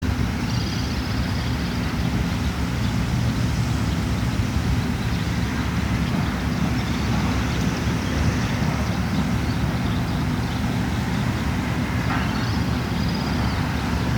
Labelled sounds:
Little Grebe (Tachybaptus ruficollis)
- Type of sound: call
- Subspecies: albescens
- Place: Tambon Lahan, Amphoe Bang Bua Thong, Chang Wat Nonthaburi, Thailand
- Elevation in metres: 0
- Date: 2018-02-04 12:30
- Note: Birds called while chasing each other, possibly courtship